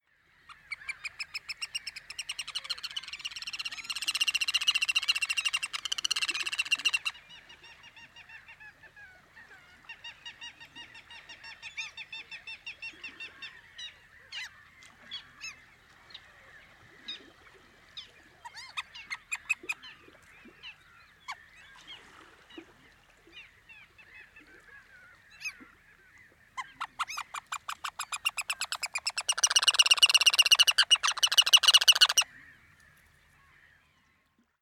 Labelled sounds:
Ruddy Turnstone (Arenaria interpres)
- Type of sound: call, song
- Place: Lövöbådan, Västerbottens län, Sweden
- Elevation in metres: 0
- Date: 2020-05-08 07:00